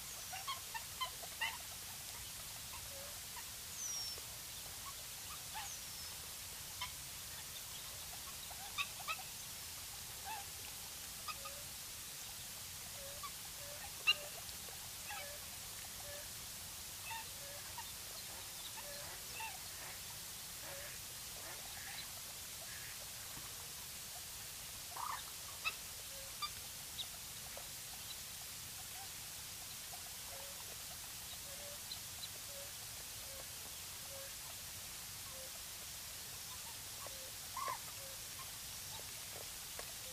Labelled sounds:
Black-winged Stilt (Himantopus himantopus)
- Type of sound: call